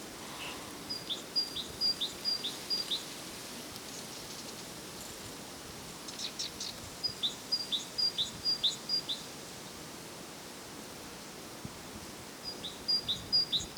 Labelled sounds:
Great Tit (Parus major)
- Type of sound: song
- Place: Monte Gordo, Vila Real de Santo António, Faro, Portugal
- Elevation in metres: 0
- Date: 2019-02-28 15:18